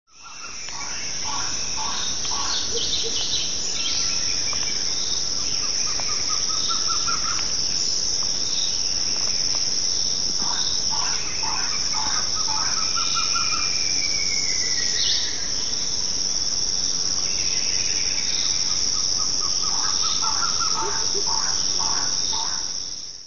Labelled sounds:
Elegant Trogon (Trogon elegans)
- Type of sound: song
- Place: El Chocoyero, Ticuantepe, Managua, Nicaragua
- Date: 2003-06-07